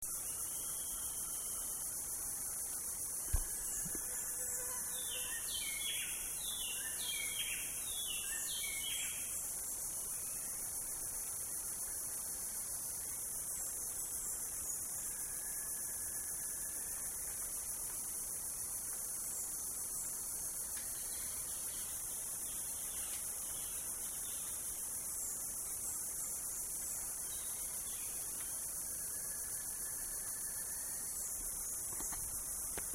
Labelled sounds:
Orange-billed Sparrow (Arremon aurantiirostris)
- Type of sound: song
- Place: Jardín Botánico Lancetilla, Departamento de Atlántida, Honduras
- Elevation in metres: 80
- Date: 2017-08-28 07:30